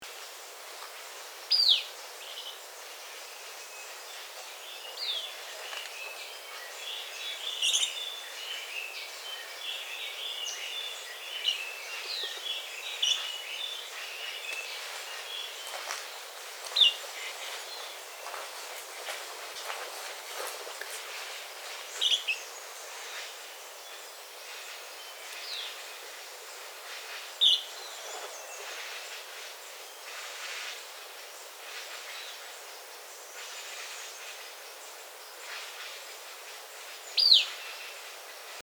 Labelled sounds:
Mountain Elaenia (Elaenia frantzii)
- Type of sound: call
- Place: Sendero Los Quetzales, Chiriqui Province, Panama
- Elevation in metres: 2400
- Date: 2009-03-22 07:30